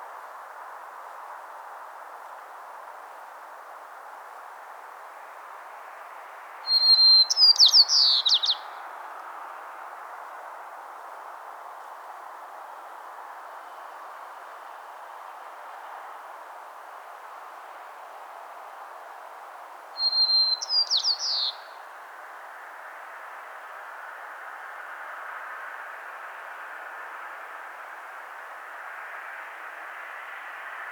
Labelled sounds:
White-crowned Sparrow (Zonotrichia leucophrys)